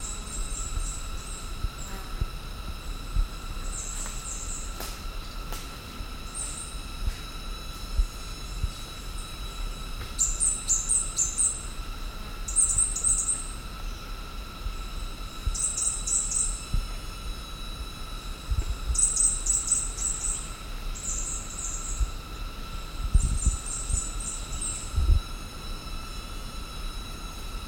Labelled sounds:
Fire-breasted Flowerpecker (Dicaeum ignipectus)
- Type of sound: call, song
- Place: Ren’ai Township, Nantou County, Taiwan
- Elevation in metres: 1900
- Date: 2022-08-29 10:54